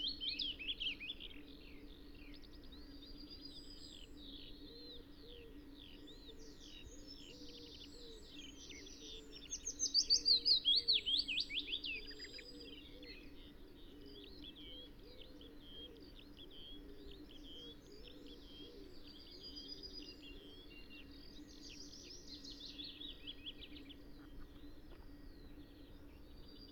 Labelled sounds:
Willow Warbler (Phylloscopus trochilus)
- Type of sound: song